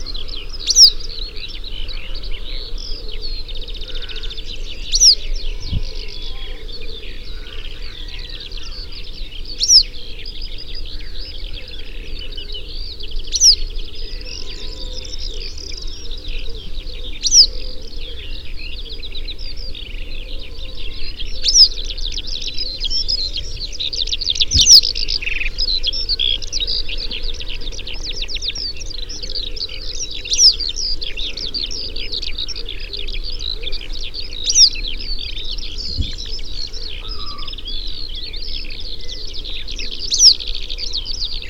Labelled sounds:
Western Yellow Wagtail (Motacilla flava)
- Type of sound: call